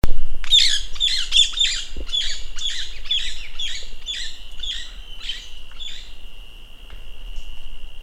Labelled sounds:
Scaly-headed Parrot (Pionus maximiliani)
- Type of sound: call
- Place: Reserva Ecológica de Guapi Açu (REGUA), RJ, Brazil
- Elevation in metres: 30
- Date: 2014-08-12 11:13